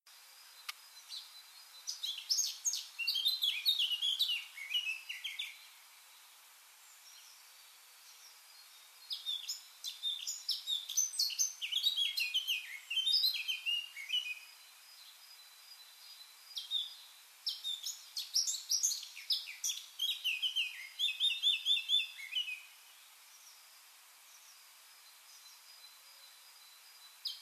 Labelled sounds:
Eurasian Blackcap (Sylvia atricapilla)
- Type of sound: song
- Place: Münchenstein, Switzerland
- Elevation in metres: 300
- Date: 2015-04-25 08:30